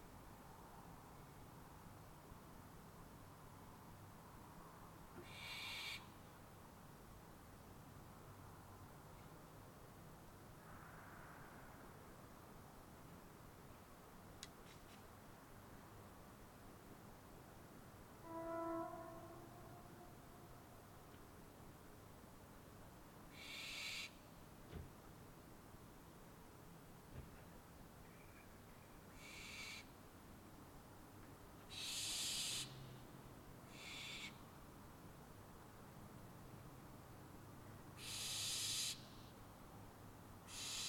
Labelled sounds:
Western Barn Owl (Tyto alba)